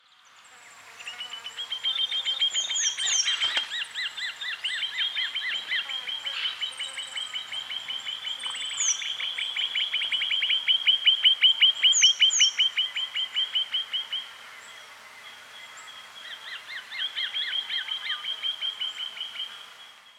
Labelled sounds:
Yellow-throated Miner (Manorina flavigula)
- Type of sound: alarm call
- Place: Bowra Station, near Cunnamulla, Queensland, Australia
- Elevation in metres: 200
- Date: 2015-10-15 16:00